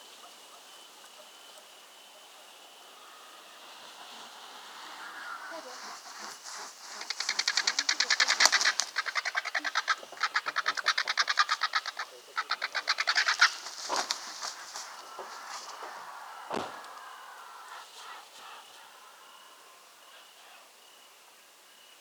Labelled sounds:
Griffon Vulture (Gyps fulvus)
- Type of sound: alarm call, call, flight call, wing beats
- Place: Parque Nacional de Monfragüe (near Torrejón el Rubio), Cáceres, Extremadura, Spain
- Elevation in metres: 260
- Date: 2018-07-01 07:00